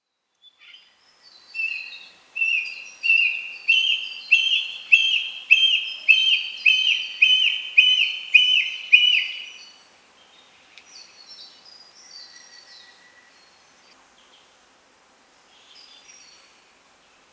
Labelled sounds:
Brush Cuckoo (Cacomantis variolosus)
- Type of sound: song
- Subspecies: variolosus
- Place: Barcoongere State Forest, New South Wales, Australia
- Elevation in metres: 60
- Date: 2015-10-17 08:30